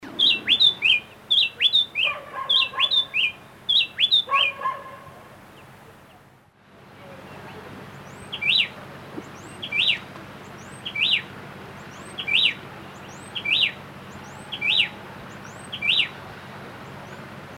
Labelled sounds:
Bar-winged Wood Wren (Henicorhina leucoptera)
- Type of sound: song
- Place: Zamora-Chinchipe: Chinapinza, Ecuador
- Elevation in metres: 1850
- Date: 2003-01-02 17:30